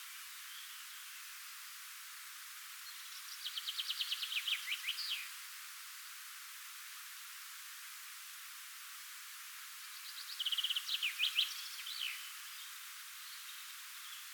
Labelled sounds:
Common Chaffinch (Fringilla coelebs)
- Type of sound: song